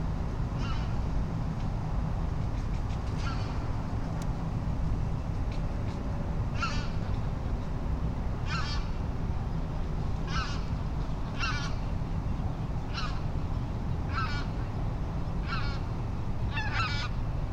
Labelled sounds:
Tundra Bean Goose (Anser serrirostris)
- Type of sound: nocturnal flight call
- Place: Bremerhaven, Bremen, Germany
- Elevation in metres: 10
- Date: 2022-10-08 22:30